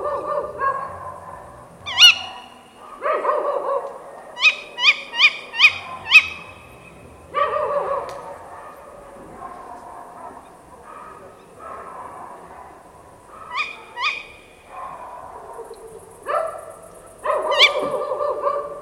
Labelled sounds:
Tawny Owl (Strix aluco)
- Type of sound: call